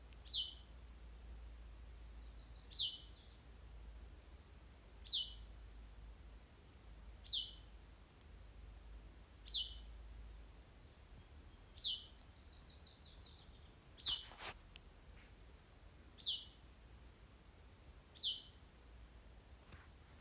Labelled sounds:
Bicknell's Thrush (Catharus bicknelli)
- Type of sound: song
- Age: adult
- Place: Bay Saint Lawrence, Victoria County, Nova Scotia, Canada
- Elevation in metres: 100
- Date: 2022-06-20 07:30